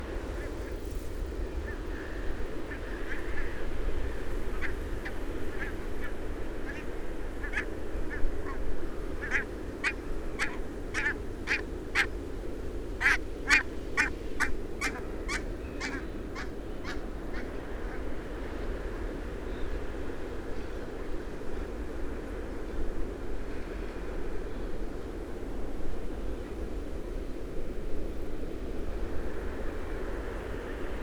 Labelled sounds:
Barnacle Goose (Branta leucopsis)
- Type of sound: flight call
- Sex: female, male
- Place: Suffolk Coastal District (near Saxmundham), Suffolk, England, United Kingdom
- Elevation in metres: 0
- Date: 2012-09-10 06:11
- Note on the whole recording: Barnacle geese flight call ... not filtered ... parabolic